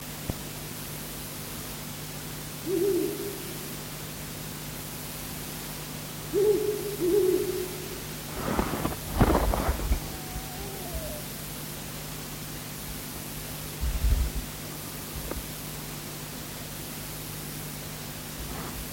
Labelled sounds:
Pere David's Owl (Strix davidi)
- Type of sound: song
- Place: Jiuzhaigou, above Long Lake, China
- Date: 1999-05-26
- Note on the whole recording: Previously published on AVoCet as AV5641. Certainty: 100%. ID determined by: not seen. GPS: xeno-canto. Habitat: in spruce forest mixed with deciduous trees, birch, quite a few cliffs around